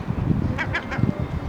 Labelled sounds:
Lesser Black-backed Gull (Larus fuscus)
- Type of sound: alarm call
- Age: adult
- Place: Aura, Turku, Varsinais-Suomi, Finland
- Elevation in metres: 10
- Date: 2023-05-14 13:22